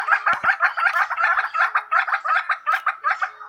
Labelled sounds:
Northern Red-billed Hornbill (Tockus erythrorhynchus)
- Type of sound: song
- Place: Kilaguni Safri Lodge, Tsavo West National Park, Kenya
- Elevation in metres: 850
- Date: 2015-10-24 14:30